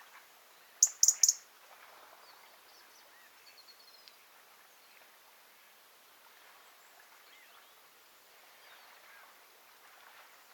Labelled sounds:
European Robin (Erithacus rubecula)
- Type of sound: call